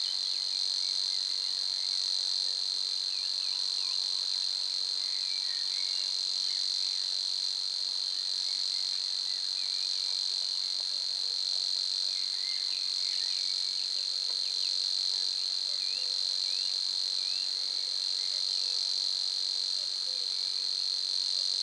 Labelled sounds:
Savi's Warbler (Locustella luscinioides)